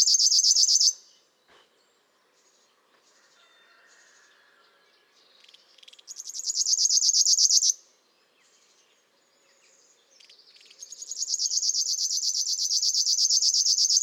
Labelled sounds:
River Warbler (Locustella fluviatilis)
- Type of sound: song